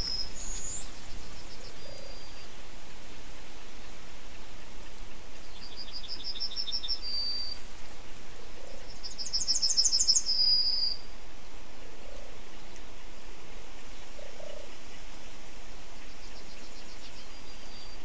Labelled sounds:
Yellowhammer (Emberiza citrinella)
- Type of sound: song